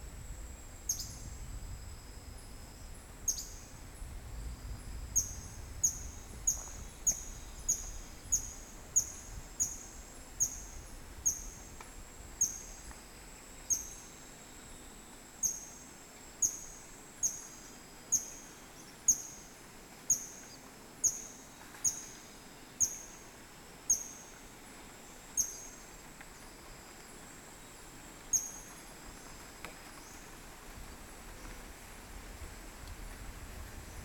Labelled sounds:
Painted Tody-Flycatcher (Todirostrum pictum)
- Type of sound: call, song
- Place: Km25, Piste de la Crique Dardanelles, Mana, French Guiana
- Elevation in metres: 71
- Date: 2012-12-15 10:13